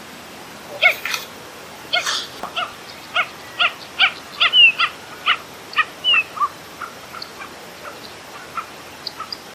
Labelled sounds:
White-backed Stilt (Himantopus melanurus)
- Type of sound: song
- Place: Santa Rita do Novo Destino, Goiás, Chácara Jayrson, Brazil
- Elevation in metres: 500
- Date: 2021-09-08 7:09